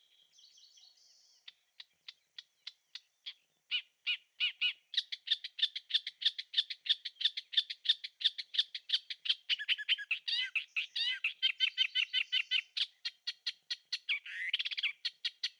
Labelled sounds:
Thick-billed Warbler (Arundinax aedon)
- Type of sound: song